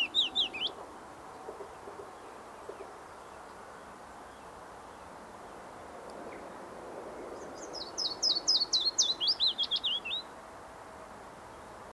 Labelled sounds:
Willow Warbler (Phylloscopus trochilus)
- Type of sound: song